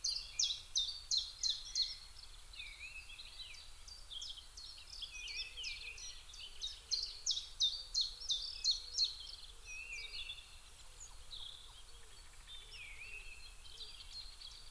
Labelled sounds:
Common Chiffchaff (Phylloscopus collybita)
- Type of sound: song